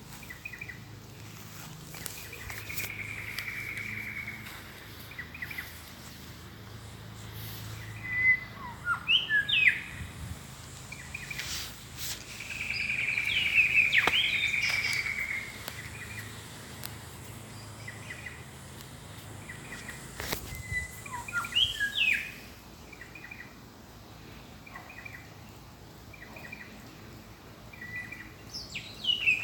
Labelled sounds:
Grey Shrikethrush (Colluricincla harmonica)
- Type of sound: song